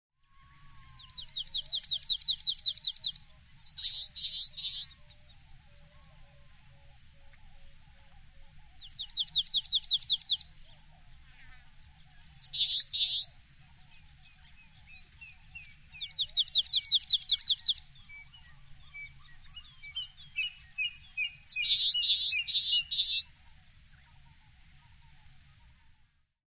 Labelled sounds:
Yellow Penduline Tit (Anthoscopus parvulus)
- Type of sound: song
- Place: Bawku West, Upper East Region, Ghana
- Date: 2022-03-14 08:00